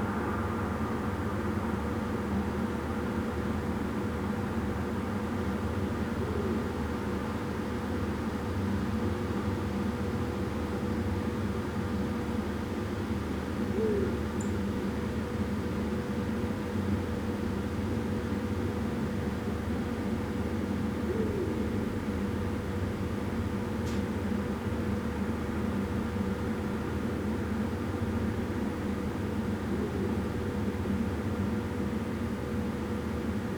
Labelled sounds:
Eurasian Eagle-Owl (Bubo bubo)
- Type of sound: song